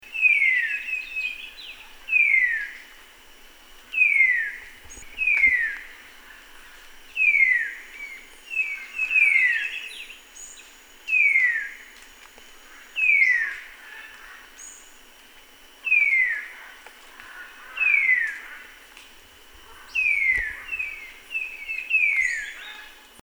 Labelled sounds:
Slaty-capped Shrike-Vireo (Vireolanius leucotis)
- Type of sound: song
- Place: Salto Apiacás, Alta Floresta, MT, Brazil
- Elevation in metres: 220
- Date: 2017-09-26 08:30